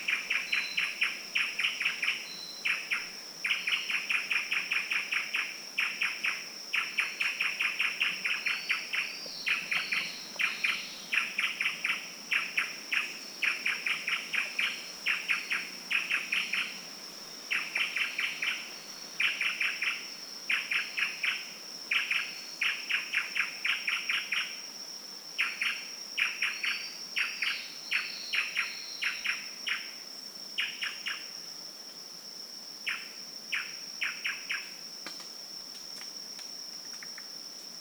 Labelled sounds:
Blue-backed Manakin (Chiroxiphia pareola)
- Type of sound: call